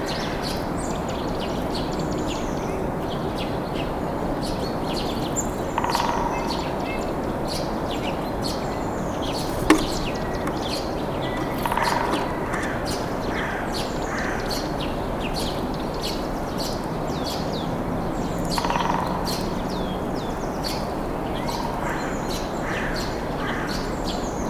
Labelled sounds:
Eurasian Tree Sparrow (Passer montanus)